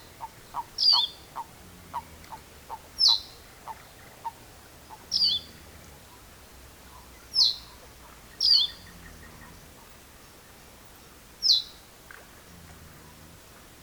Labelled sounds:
Common Reed Bunting (Emberiza schoeniclus)